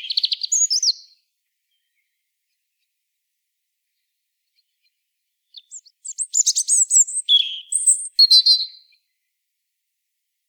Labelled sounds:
European Robin (Erithacus rubecula)
- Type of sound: song